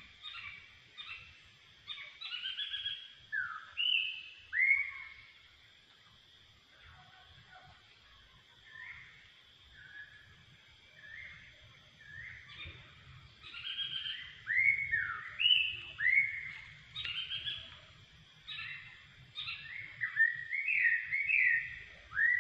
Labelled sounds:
Rüppell's Robin-Chat (Cossypha semirufa)